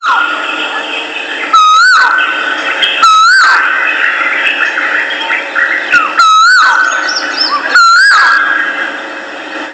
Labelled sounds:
Asian Koel (Eudynamys scolopaceus)
- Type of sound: song
- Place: Mumbai, Mumbai, Maharashtra, India
- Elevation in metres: 10
- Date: 2016-03-18 16:00